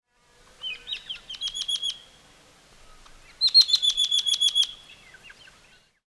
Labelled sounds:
Chestnut-crowned Babbler (Pomatostomus ruficeps)
- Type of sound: call
- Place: Paroo Darling National Park, New South Wales, Australia
- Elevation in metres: 120
- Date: 2021-10-02 08:00